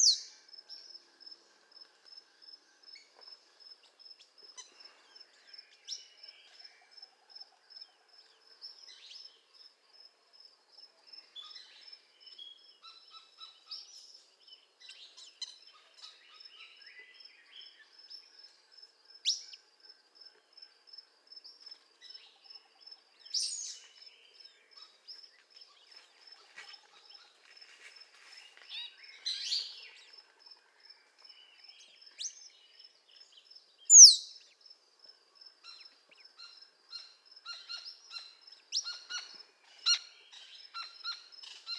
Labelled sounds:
Rose-throated Becard (Pachyramphus aglaiae)
- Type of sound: call